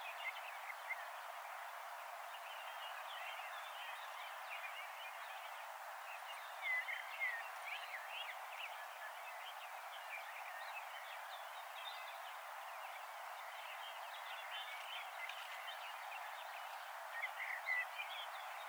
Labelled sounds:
Common Blackbird (Turdus merula)
- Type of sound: song